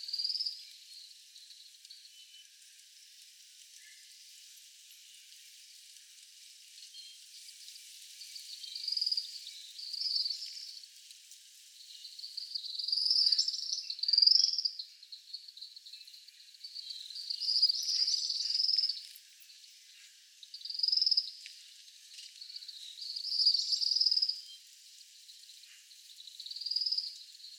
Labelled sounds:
Tropical Kingbird (Tyrannus melancholicus)
- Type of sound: vesper calling